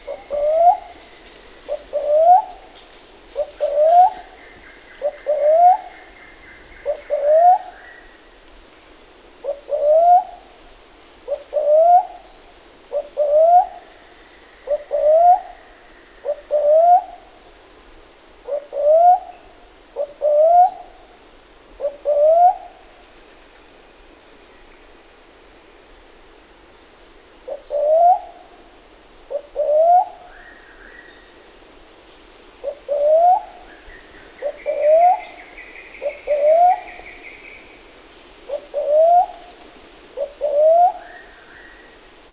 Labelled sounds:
Brown Cuckoo-Dove (Macropygia phasianella)
- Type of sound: call, song
- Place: O'Reilly, Scenic Rim Regional, Queensland, Australia
- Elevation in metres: 1000
- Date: 2017-01-12 13:00